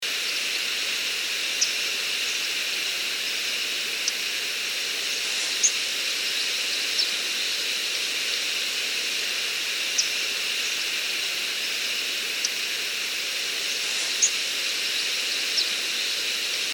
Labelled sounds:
Ortolan Bunting (Emberiza hortulana)
- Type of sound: flight call
- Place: Norra Udden, Landsort, Sweden
- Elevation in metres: 10
- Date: 2021-08-21 5:52